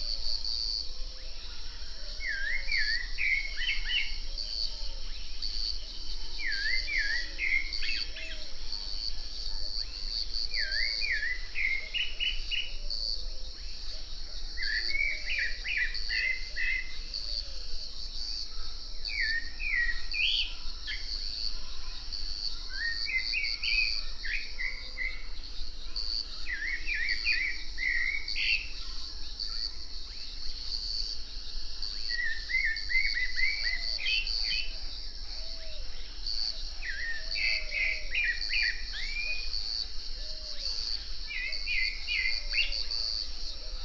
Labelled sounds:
Pale-breasted Thrush (Turdus leucomelas)